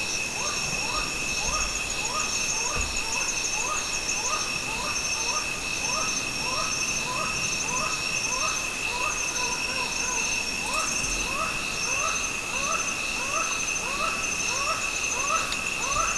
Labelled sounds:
Laughing Falcon (Herpetotheres cachinnans)
- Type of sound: song
- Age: adult
- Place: Brasilia, Federal District, Brazil
- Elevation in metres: 950
- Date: 2023-11-19 19:19
- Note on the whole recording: Cerrado, mata seca, por do sol às 18:23 Áudio com HPF, de 500Hz para baixo. Normalização: -3dB Sequência das vocalizações registradas: Havia dois individuos na área